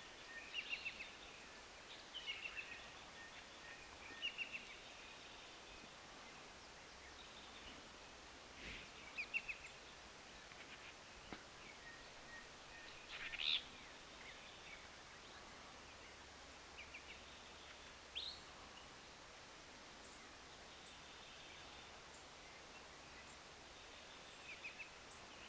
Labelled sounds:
Cape Batis (Batis capensis)
- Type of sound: call